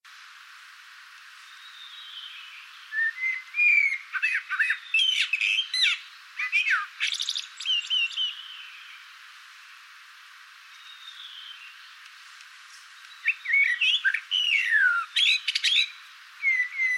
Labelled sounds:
Common Blackbird (Turdus merula)
- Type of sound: song
- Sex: male
- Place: Vågan, Nordland, Norway
- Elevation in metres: 20
- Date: 2013-05-29 22:00